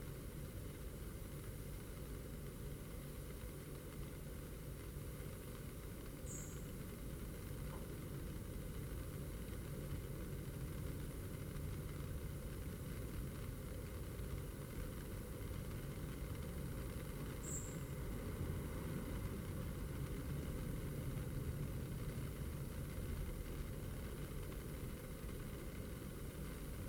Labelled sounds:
Common Blackbird (Turdus merula)